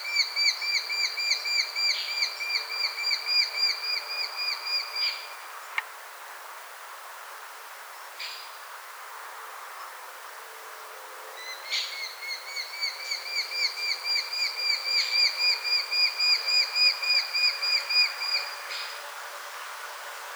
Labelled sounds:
Eurasian Hobby (Falco subbuteo)
- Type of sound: call